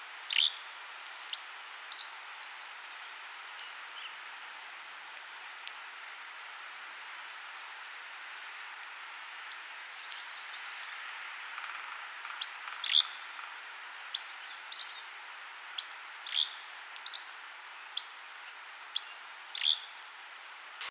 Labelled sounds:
American Dusky Flycatcher (Empidonax oberholseri)
- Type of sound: song